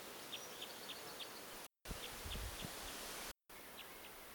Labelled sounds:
Red Crossbill (Loxia curvirostra)
- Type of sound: call
- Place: Göttingen (near Staufenberg), Kassel, Niedersachsen, Germany
- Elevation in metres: 400
- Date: 2020-05-29 18:00
- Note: Red or Parrot crossbill? Habitat: Mixed forest. Several individuals at the edge of a forest glade in a few pines